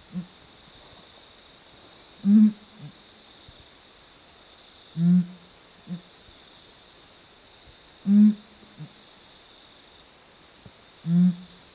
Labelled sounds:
Pel's Fishing Owl (Scotopelia peli)
- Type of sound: duet